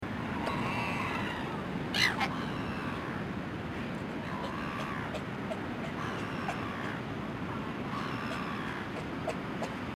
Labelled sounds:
Silver Gull (Chroicocephalus novaehollandiae)
- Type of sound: call
- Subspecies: scopulinus
- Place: Kaikoura, Kaikoura District, Canterbury, New Zealand
- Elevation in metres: 10
- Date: 2011-08-21 16:30
- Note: Several birds calling next to a group of seals. The seals can also be heard